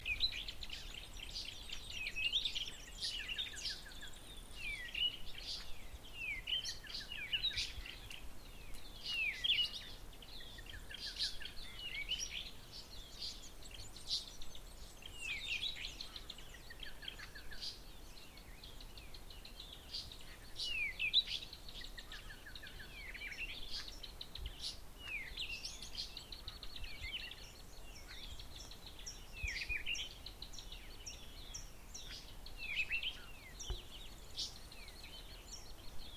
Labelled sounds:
Cape Robin-Chat (Cossypha caffra)
- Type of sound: song
- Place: Bontebok National Park, Western Cape, South Africa
- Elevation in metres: 110
- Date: 2014-08-13 10:30